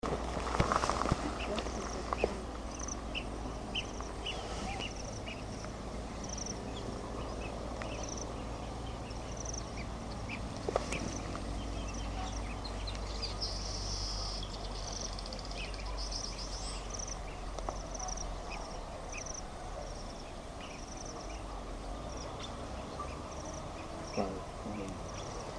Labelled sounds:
Rosy Bee-eater (Merops malimbicus)
- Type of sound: flight call
- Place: Kakum Nationalpark, Ghana
- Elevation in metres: 190
- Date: 2018-03-22 17:30